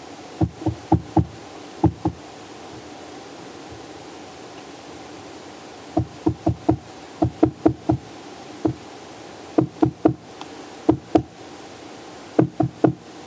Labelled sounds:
Black Woodpecker (Dryocopus martius)
- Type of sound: drumming